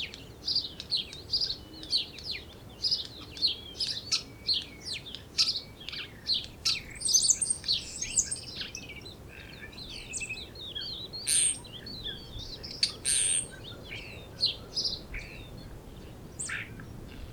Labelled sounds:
House Sparrow (Passer domesticus)
- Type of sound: call